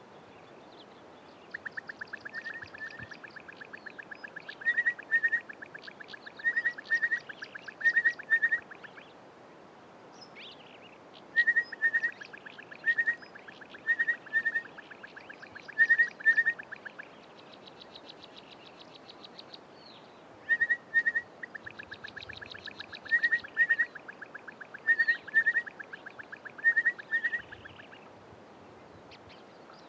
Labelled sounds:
Bokmakierie (Telophorus zeylonus)
- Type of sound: duet
- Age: adult
- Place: Emthanjeni Local Municipality, Bo-Karoo, Northern Cape, South Africa
- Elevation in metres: 1300
- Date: 2020-10-16 09:30
- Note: A pair duetting in the morning from low trees and bushes near a reed bed